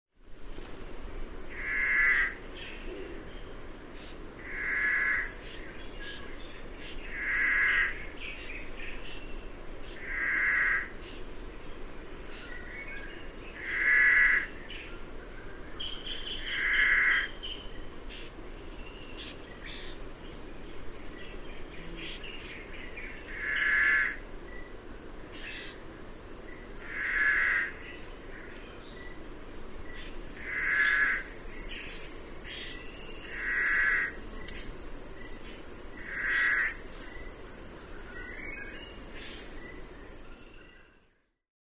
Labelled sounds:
Willard's Sooty Boubou (Laniarius willardi)
- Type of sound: call
- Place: Buhoma, Bwindi Impenetrable Forest, Uganda
- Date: 2022-06-25 12:00